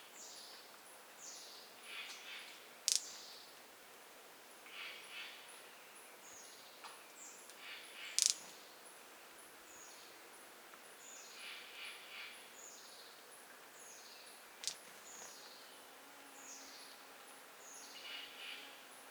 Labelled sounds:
Bronze-olive Pygmy Tyrant (Pseudotriccus pelzelni)